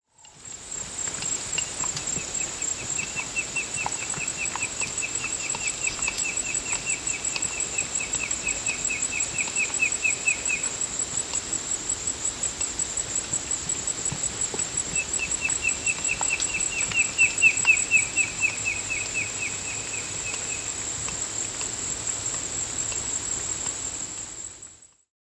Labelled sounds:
Red-crested Korhaan (Lophotis ruficrista)
- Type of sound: song
- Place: Northern Tuli Game Reserve, Botswana
- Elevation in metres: 550
- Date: 2023-09-08 19:30